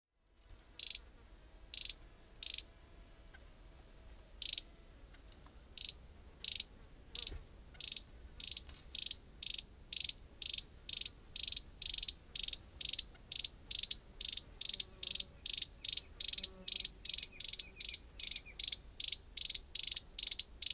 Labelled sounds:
Long-billed Crombec (Sylvietta rufescens)
- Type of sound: call
- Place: Manyeleti Game Reserve, South Africa
- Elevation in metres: 360
- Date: 2023-08-31 17:00